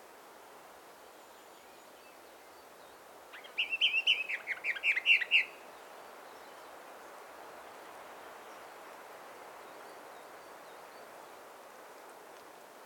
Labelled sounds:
Western Orphean Warbler (Curruca hortensis)
- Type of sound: song